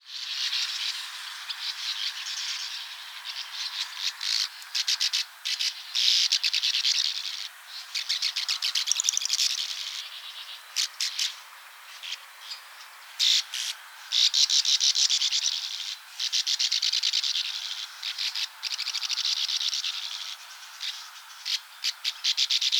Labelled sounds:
Sand Martin (Riparia riparia)
- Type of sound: flight call, song
- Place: Kirkonkylä, Vaala, Kainuu, Finland
- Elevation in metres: 120
- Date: 2022-05-26 19:30
- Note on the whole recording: Song and calls from a colony nesting at a railway bridge